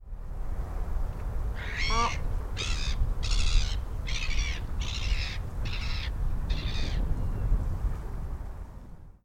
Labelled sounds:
Black-headed Gull (Chroicocephalus ridibundus)
- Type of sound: call
- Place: Biguglia, Haute-Corse, Corse, France
- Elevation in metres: 0
- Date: 2018-12-28 14:30